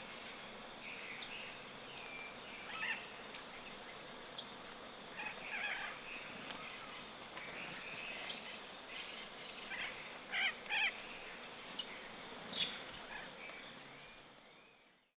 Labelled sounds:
Half-collared Sparrow (Arremon semitorquatus)
- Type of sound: canto